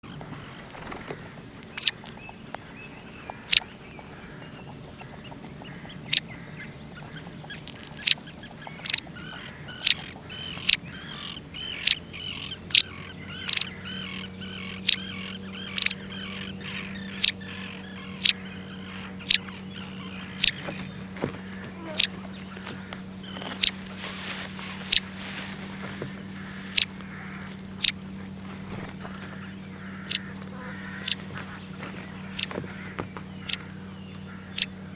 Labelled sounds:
White Wagtail (Motacilla alba)
- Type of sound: call
- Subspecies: alba
- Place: Vorotynskiy rayon, Nizhegorodskaya oblast', Russian Federation
- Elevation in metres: 60
- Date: 2015-06-24 15:00